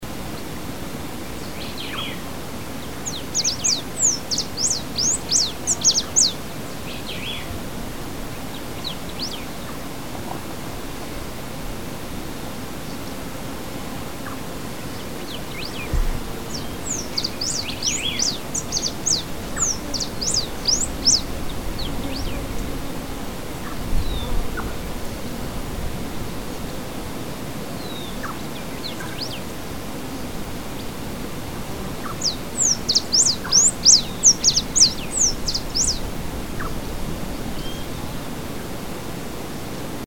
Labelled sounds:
Ringed Warbling Finch (Microspingus torquatus)
- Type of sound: song
- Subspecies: pectoralis
- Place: La Rioja: RP 25 (6), Argentina
- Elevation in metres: 341
- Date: 2019-11-01 10:04